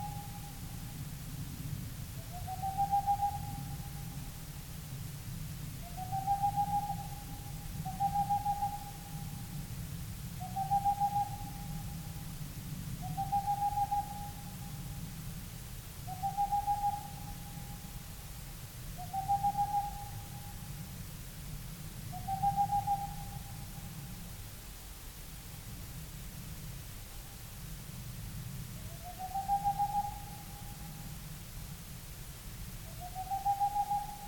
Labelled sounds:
Boreal Owl (Aegolius funereus)
- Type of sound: song